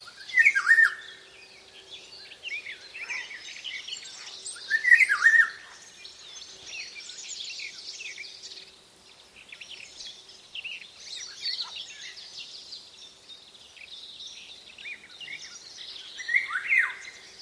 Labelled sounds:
Eurasian Golden Oriole (Oriolus oriolus)
- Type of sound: song
- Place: Järveküla, Tarvastu Parish, Viljandi County, Estonia
- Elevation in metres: 50
- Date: 2015-07-10 07:00
- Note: Noise removal with Audacity. 3 phrases of song